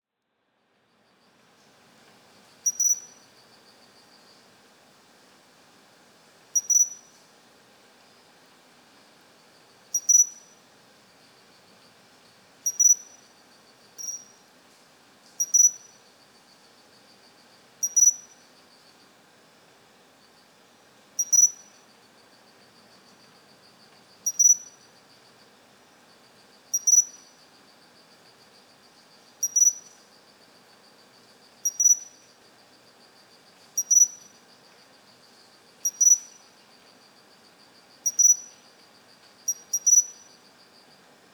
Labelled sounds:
Xenogryllus marmoratus
- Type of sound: calling song
- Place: Tianlin Community, Shanghai, China
- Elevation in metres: 10
- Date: 2023-08-12 01:03